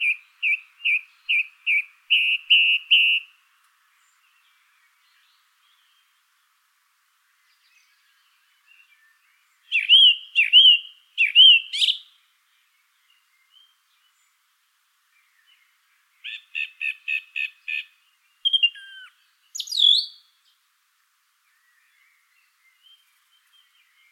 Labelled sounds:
Song Thrush (Turdus philomelos)
- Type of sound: song